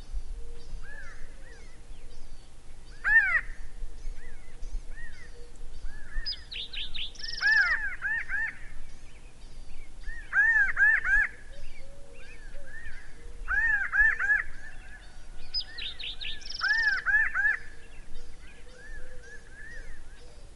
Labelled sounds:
Pinyon Jay (Gymnorhinus cyanocephalus)
- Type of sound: song